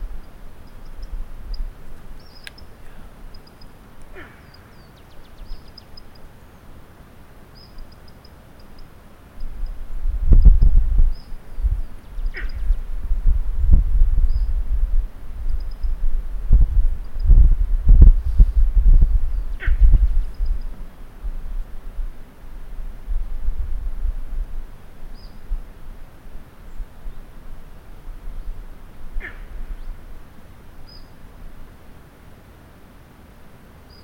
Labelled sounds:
Scarlet-tufted Sunbird (Nectarinia johnstoni)
- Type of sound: call